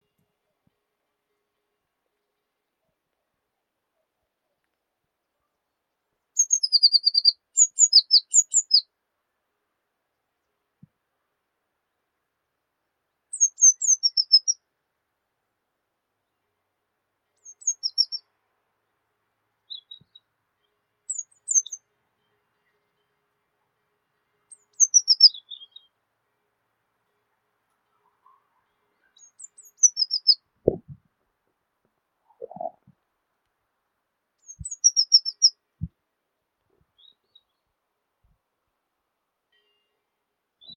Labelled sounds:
Eurasian Blue Tit (Cyanistes caeruleus)
- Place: Sierra de Béjar (near Peromingo), Salamanca, Castile and León, Spain
- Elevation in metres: 800
- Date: 2021-12-31 11:00